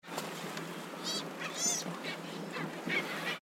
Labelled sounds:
Pink-footed Shearwater (Ardenna creatopus)
- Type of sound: call, flight call
- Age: adult
- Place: 8 km off of Valparaiso, V Region, Chile
- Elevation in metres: -130
- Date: 2021-12-11 10:00